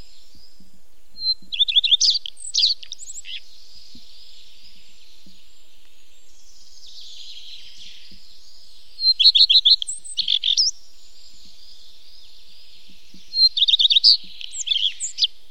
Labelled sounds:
Common Redstart (Phoenicurus phoenicurus)
- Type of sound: song